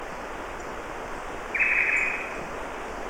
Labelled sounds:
Black-faced Antthrush (Formicarius analis)
- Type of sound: call
- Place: Yacambu NP, Lara 1300 -, Venezuela
- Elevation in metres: 1750
- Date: 1997-12-21 07:00